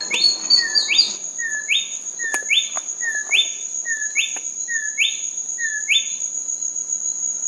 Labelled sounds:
Stripe-breasted Wren (Cantorchilus thoracicus)
- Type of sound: song
- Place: Las Heliconias Lodge, Volcan Tenorio, Alajuela, Costa Rica
- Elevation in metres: 550
- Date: 2019-07-16 16:30